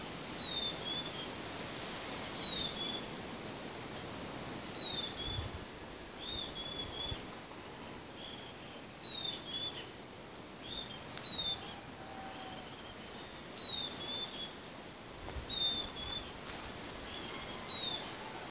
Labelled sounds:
Southern Beardless Tyrannulet (Camptostoma obsoletum)
- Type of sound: song
- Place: Pipeline Road, Panama
- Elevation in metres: 70
- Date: 2014-01-08 08:00